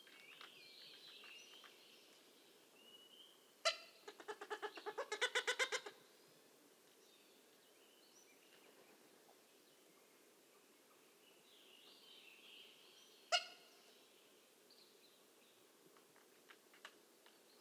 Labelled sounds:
Cooper's Hawk (Accipiter cooperii)
- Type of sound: call